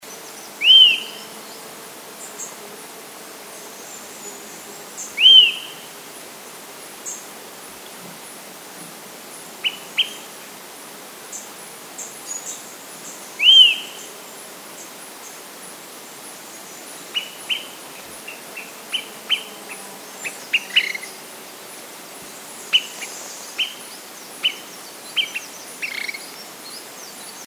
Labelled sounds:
Smoke-colored Pewee (Contopus fumigatus)
- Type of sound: call
- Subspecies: zarumae
- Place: Tandayapa Valley, Pichincha, Ecuador
- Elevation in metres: 2250
- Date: 2001-02-12 09:00
- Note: Several different call types from a pair